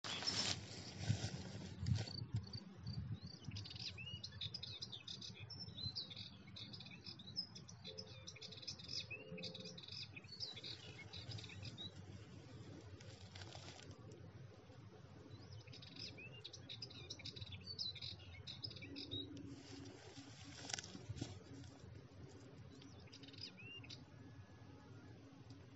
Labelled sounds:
Sardinian Warbler (Curruca melanocephala)
- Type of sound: song
- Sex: male
- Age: adult
- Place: Torre del Colle, Villar Dora (Turin), Italy
- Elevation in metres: 440
- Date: 2022-05-21 11:00